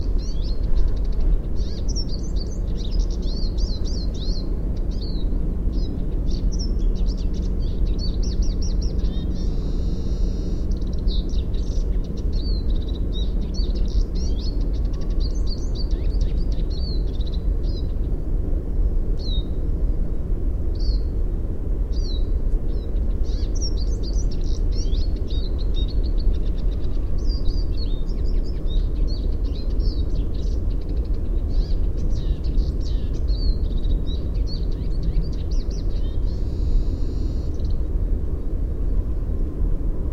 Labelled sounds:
Eurasian Siskin (Spinus spinus)
- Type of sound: song, song display
- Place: Tyresta National Park, Sweden
- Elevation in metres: 30
- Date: 2012-03-26